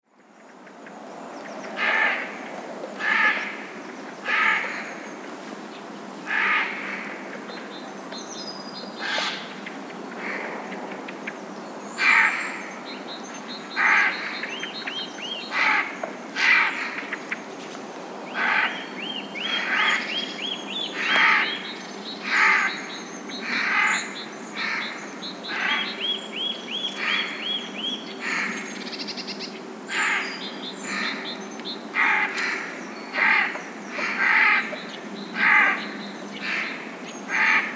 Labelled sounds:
Eurasian Jay (Garrulus glandarius)
- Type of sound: call
- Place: Naturpark Stromberg-Heuchelberg, Baden-Württemberg, Germany
- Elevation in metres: 360
- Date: 2015-02-16
- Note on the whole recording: Late morning in deciduous forest. Snow